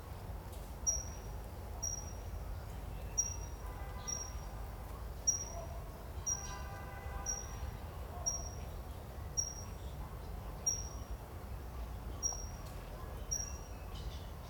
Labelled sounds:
Pale-legged Leaf Warbler (Phylloscopus tenellipes)
- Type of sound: call
- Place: Jinniuling Park, Haikou, Hainan, China
- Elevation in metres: 10
- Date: 2024-02-01 10:00